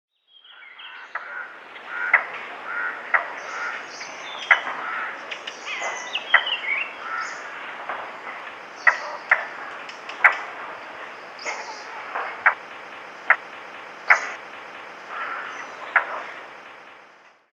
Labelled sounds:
Blue-bearded Bee-eater (Nyctyornis athertoni)
- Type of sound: call
- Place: Nagarhole National Park, Karnataka, India
- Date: 2002-11-21